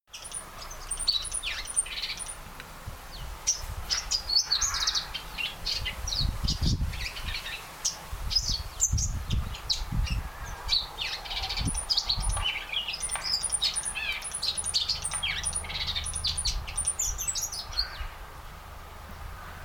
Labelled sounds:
White-bellied Sunbird (Cinnyris talatala)
- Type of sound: call, subsong
- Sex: male
- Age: adult
- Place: Fleurdal, Bloemfontein, Free State, South Africa
- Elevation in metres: 1400
- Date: 2020-04-12 12:30